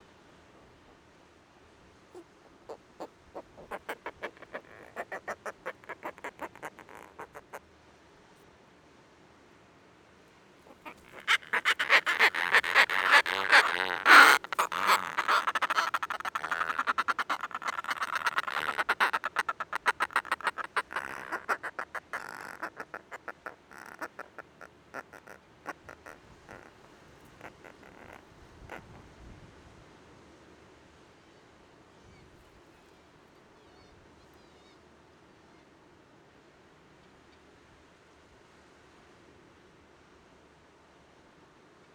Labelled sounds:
Northern Fulmar (Fulmarus glacialis)
- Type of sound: call
- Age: adult
- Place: Northumberland, England, United Kingdom
- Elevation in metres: 0
- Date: 2009-06-16 16:00
- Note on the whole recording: very close, mic on edge of nest: 2 birds close, 2 birds adjacent; unprocessed, natural intervals